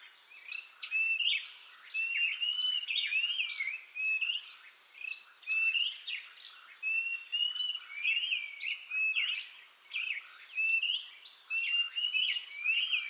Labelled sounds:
Greater Pewee (Contopus pertinax)
- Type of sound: dawn song